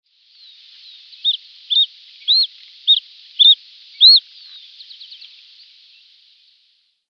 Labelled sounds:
White-bridled Finch (Melanodera melanodera)
- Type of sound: song
- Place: O'Higgins, Magallanes, XII Region, Chile
- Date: 2005-11-14